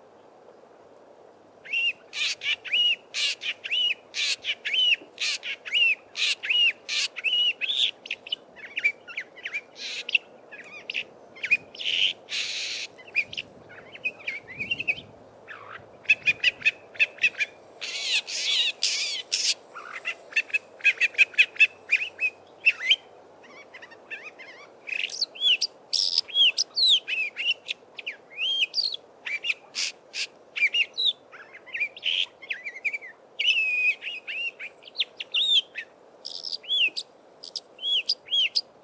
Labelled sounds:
Southern Fiscal (Lanius collaris)